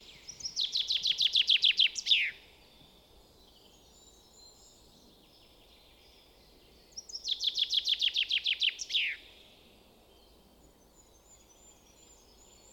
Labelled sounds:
Common Chaffinch (Fringilla coelebs)
- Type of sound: song
- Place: Bütgenbach, Liège, Wallonie, Belgium
- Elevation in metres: 600
- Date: 2015-04-16 10:00